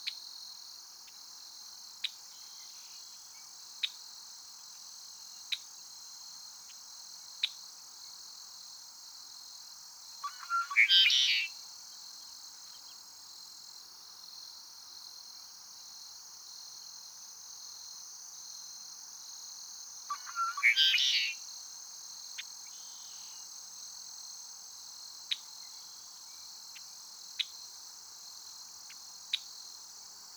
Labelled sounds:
Red-winged Blackbird (Agelaius phoeniceus)